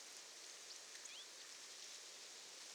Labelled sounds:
Common Rosefinch (Carpodacus erythrinus)
- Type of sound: call
- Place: Argalant, Töv, Mongolia
- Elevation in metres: 1200
- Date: 2022-09-10 08:00